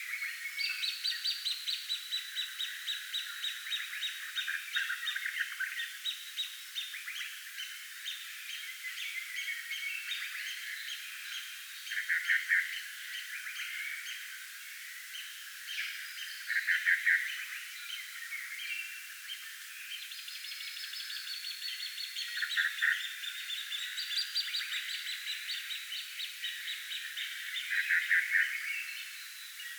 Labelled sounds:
Crowned Hornbill (Lophoceros alboterminatus)
- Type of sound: call
- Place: Suni camp, Chita Forest, southern Udzungwa Scarp, Tanzania
- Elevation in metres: 1502
- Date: 2019-07-15 07:14